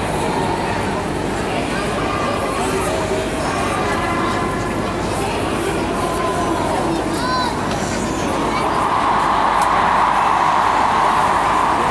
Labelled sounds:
Silver Gull (Chroicocephalus novaehollandiae)
- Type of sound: call